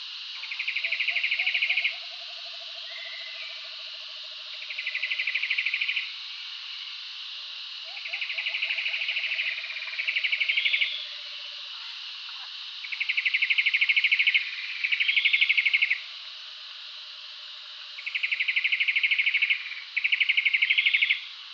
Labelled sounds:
Rufous-fronted Tailorbird (Orthotomus frontalis)
- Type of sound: song
- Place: Rajah Sikatuna NP, Bohol, Philippines
- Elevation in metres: 380
- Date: 2016-05-21 10:00